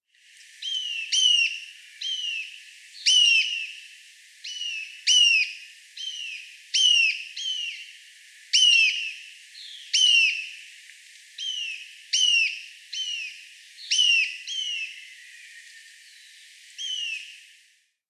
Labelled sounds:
Purus Jacamar (Galbalcyrhynchus purusianus)
- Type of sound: call
- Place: Manu lowlands, Madre de Dios, Peru
- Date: 2009-07-25 14:00
- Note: ID certainty 80%. (Archiv. tape 544 side A track 136 seq. A)